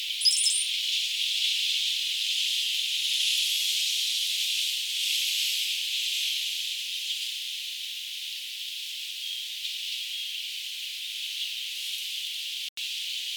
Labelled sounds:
Brown-headed Cowbird (Molothrus ater)
- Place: Ernest Oros Nature Preserve, Avenel, New Jersey, United States
- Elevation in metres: 0
- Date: 2021-04-27 07:00
- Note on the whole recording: This is a tough one. The first call sounds like a Black-capped Chickadee to me, but its not quite right. Another call which incorporates the first one sounds like a Song Sparrow, but its not quite right. And at the 42 second mark there are two monotone whistles that have me completely stumped. Visually present were; Chipping Sparrows, Goldfinches, Robins, and Red-winged Blackbirds. The location is a park in the middle of suburban NJ. Cheers, Bill